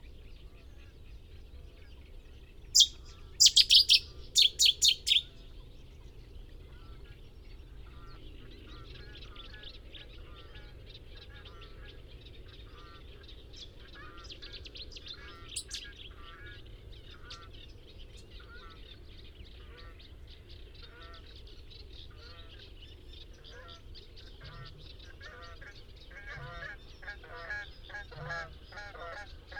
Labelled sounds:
Cetti's Warbler (Cettia cetti)
- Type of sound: song
- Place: Mendip District, Somerset, England, United Kingdom
- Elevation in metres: 0
- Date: 2017-05-13 08:17